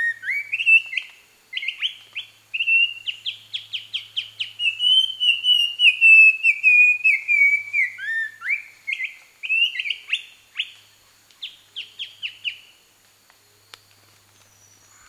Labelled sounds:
Moustached Babbler (Malacopteron magnirostre)
- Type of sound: song